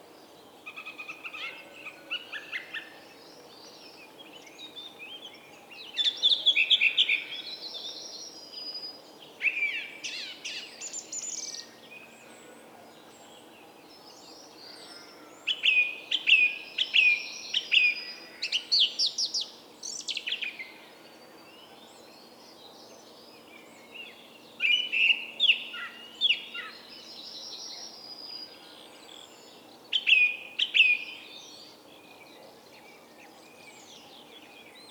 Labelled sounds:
Song Thrush (Turdus philomelos)
- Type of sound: song